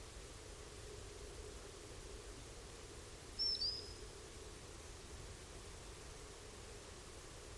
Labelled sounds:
Common Sandpiper (Actitis hypoleucos)
- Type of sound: flight call, nocturnal flight call
- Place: Tjele, Viborg Municipality, Central Denmark Region, Denmark
- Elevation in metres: 10
- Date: 2023-08-12 03:00
- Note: One call